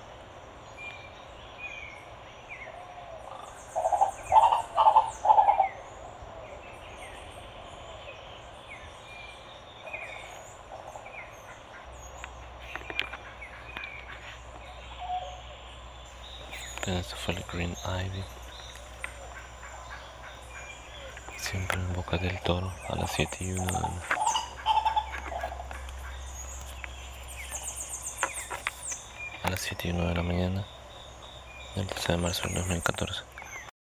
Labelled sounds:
Green Ibis (Mesembrinibis cayennensis)
- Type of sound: song